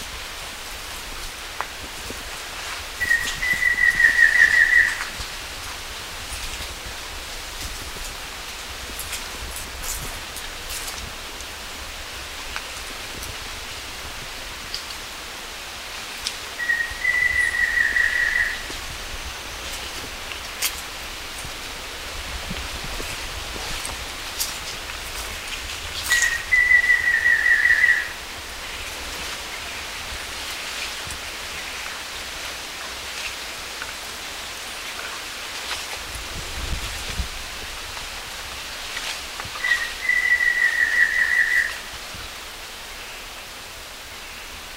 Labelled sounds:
Mayan Antthrush (Formicarius moniliger)
- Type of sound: song